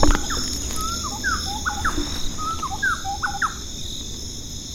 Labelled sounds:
Black-bellied Wren (Pheugopedius fasciatoventris)
- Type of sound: song
- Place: Guaduas, Cundinamarca, Colombia
- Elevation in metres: 950
- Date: 2017-02-10 17:00
- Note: One individual heard on forest edge near a creek. The forest is isolated by an agricultural matrix. Recording distance was probably 10 meters